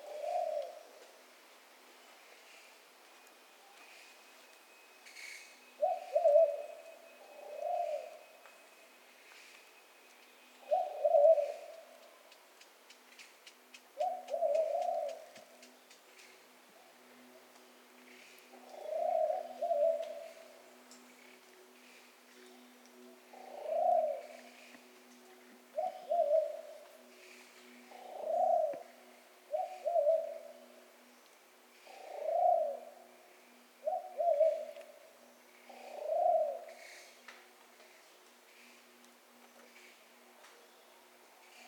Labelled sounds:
Plumbeous Pigeon (Patagioenas plumbea)